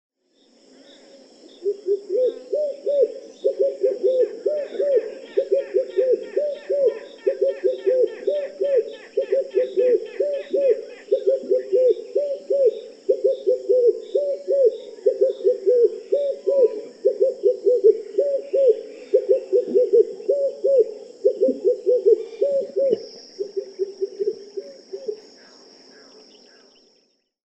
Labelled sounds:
Red-eyed Dove (Streptopelia semitorquata)
- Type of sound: song
- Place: Shakawe River Lodge area, Botswana
- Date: 2016-11-19 18:00